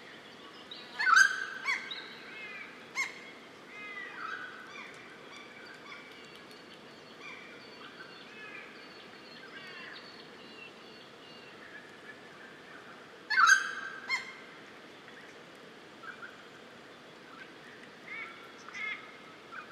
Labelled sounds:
Noisy Friarbird (Philemon corniculatus)